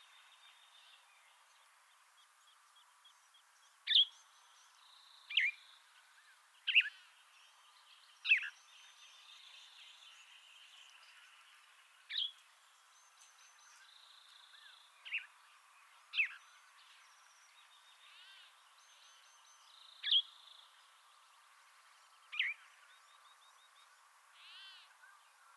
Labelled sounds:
Grey Vireo (Vireo vicinior)
- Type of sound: song